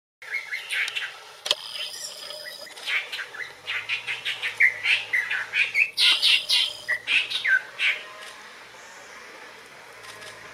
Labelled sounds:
Northern Marquesan Reed Warbler (Acrocephalus percernis)
- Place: Ua Huka, Northern Group, Îles Marquises, France
- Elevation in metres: 220
- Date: 2022-03-15 09:54
- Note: A squabble between two birds. At request of a local, the listed location is imprecise – accurate enough only to identify the island